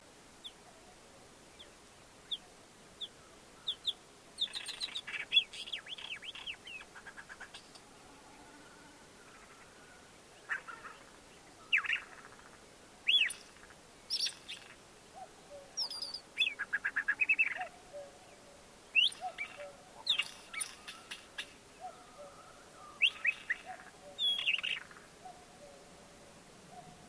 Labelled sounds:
Isabelline Wheatear (Oenanthe isabellina)
- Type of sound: song
- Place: Erdene, Töv, Mongolia
- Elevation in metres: 1600
- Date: 2017-06-01 08:00